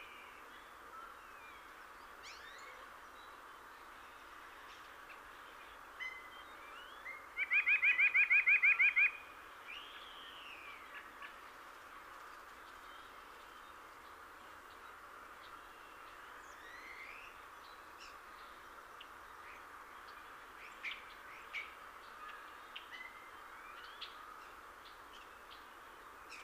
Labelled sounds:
White-breasted Nuthatch (Sitta carolinensis)
- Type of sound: song